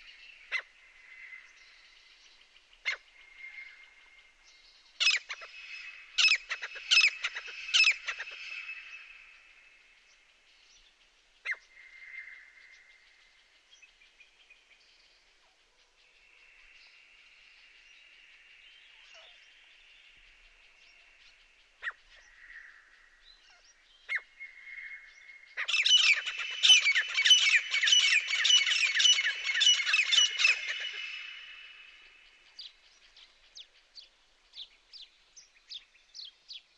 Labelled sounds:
Grey Francolin (Ortygornis pondicerianus)
- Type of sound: song